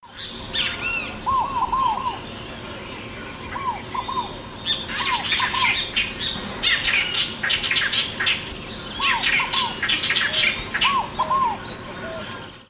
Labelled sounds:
Scaled Dove (Columbina squammata)
- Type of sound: song
- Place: Los Llanos, Apure, Venezuela
- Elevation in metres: 90
- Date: 2006-03-01 00:00